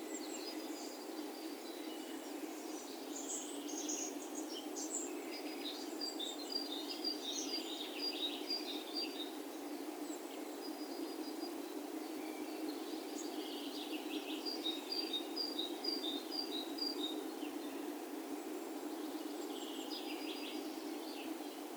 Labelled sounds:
European Robin (Erithacus rubecula)
- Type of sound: song